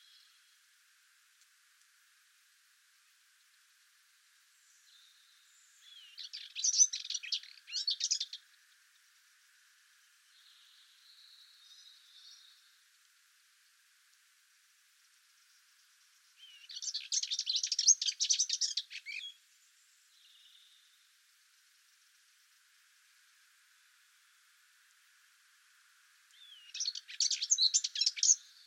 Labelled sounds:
Eastern Subalpine Warbler (Curruca cantillans)
- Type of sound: song